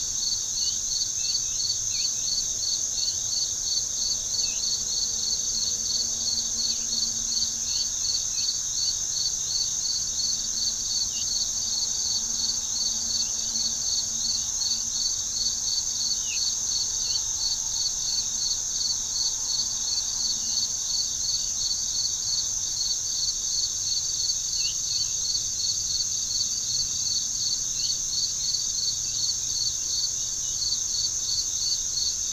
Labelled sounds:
Veery (Catharus fuscescens)
- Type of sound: nocturnal flight call